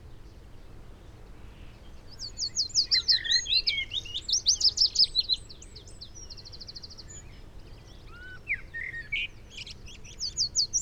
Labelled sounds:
Willow Warbler (Phylloscopus trochilus)
- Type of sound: song